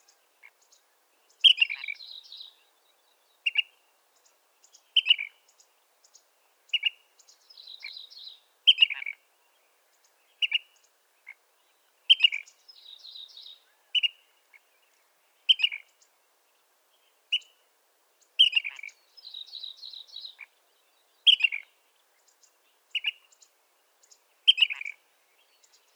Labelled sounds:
Ash-throated Flycatcher (Myiarchus cinerascens)
- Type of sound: dawn song